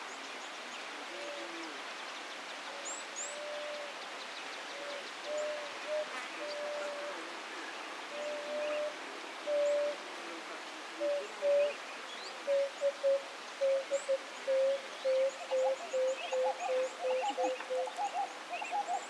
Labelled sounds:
Black-billed Wood Dove (Turtur abyssinicus)
- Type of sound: song
- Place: Kataba1 (near Diannah), Bignona, Région de Ziguinchor, Senegal
- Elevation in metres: 10
- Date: 2023-02-05 11:30